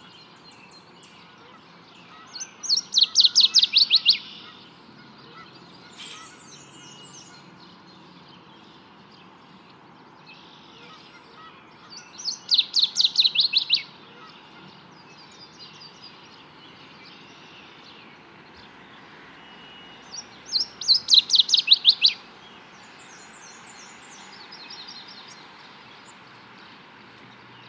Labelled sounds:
Northern Waterthrush (Parkesia noveboracensis)
- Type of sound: song